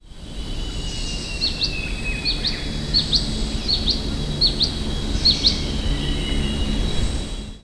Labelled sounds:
Violet Cuckoo (Chrysococcyx xanthorhynchus)
- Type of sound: flight call
- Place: Ban Nai Chong 'pylon line forest', Thailand
- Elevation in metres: 80
- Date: 1990-05-04